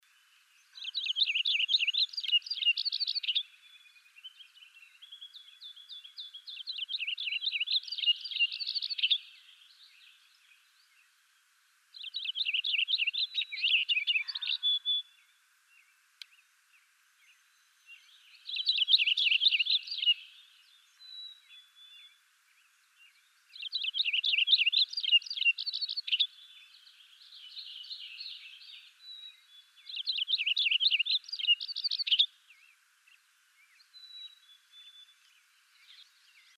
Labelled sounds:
Cassin's Finch (Haemorhous cassinii)
- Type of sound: imitation, song
- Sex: male
- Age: adult
- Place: Wheeler Peak CG, Great Basin NP, Nevada, United States
- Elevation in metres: 3000
- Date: 2018-06-08 05:25
- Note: adult male, seen taking off at the end from an exposed perch on top of a 20m limber pine; end notes like W Tanager and other flourishes sound like a bird recorded yesterday as well